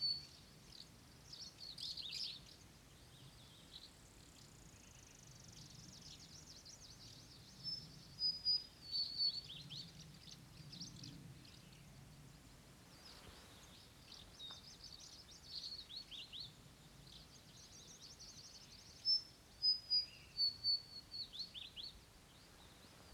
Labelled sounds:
Chestnut-crowned Bush Warbler (Cettia major)
- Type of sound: song